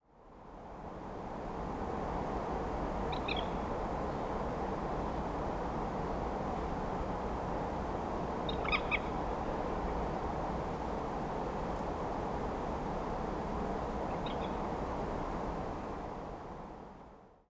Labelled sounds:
Common Moorhen (Gallinula chloropus)
- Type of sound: nocturnal flight call
- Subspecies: chloropus
- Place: Tianlin Community, Shanghai, China
- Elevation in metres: 10
- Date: 2024-03-11 00:18